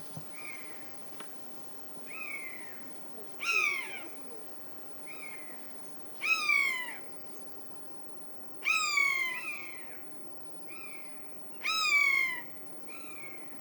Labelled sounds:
Eurasian Jay (Garrulus glandarius)
- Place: Beijumerbos, Groningen, Groningen, Netherlands
- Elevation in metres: 0
- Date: 2021-03-17 10:00
- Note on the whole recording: No modification in sound recording, small forest near town, interacting with other Garrulus glandarius